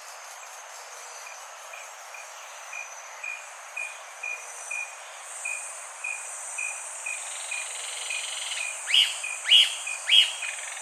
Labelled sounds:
Pale-browed Treehunter (Cichlocolaptes leucophrus)
- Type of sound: song